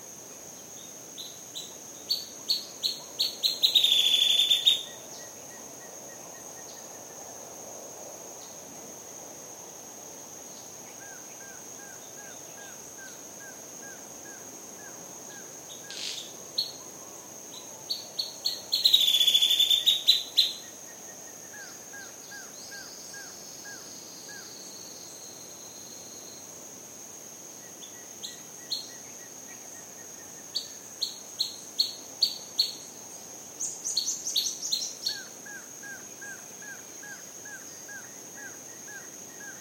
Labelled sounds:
Lesser Woodcreeper (Xiphorhynchus fuscus)